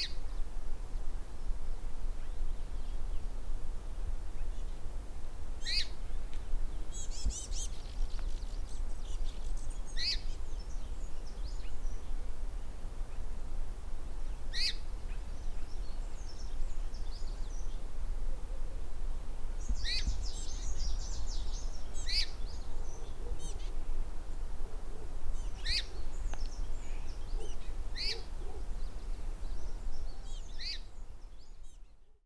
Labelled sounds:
Red-mantled Rosefinch (Carpodacus rhodochlamys)
- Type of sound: call